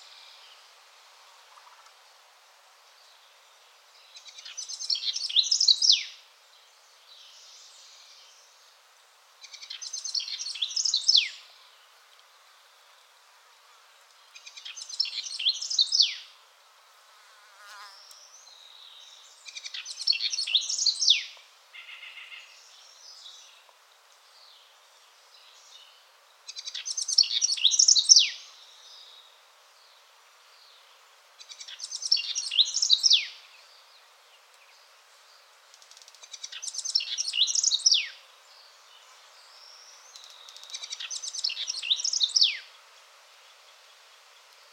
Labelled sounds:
House Wren (Troglodytes aedon)
- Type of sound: song